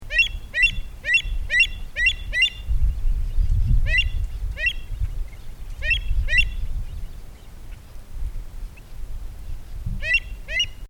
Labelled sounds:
American Avocet (Recurvirostra americana)
- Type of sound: call
- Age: adult
- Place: Bear River Migratory Bird Refuge (near Brigham City), Box Elder County, Utah, United States
- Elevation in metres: 1300
- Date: 2016-07-11 17:30
- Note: Recorded with Zoom H2N in .wav format; normalized and converted to mp3